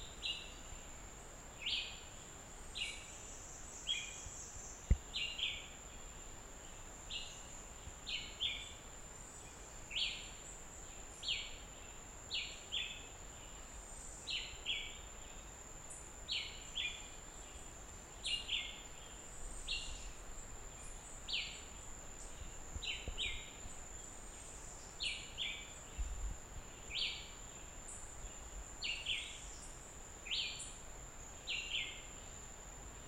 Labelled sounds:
Black-whiskered Vireo (Vireo altiloquus)
- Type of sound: song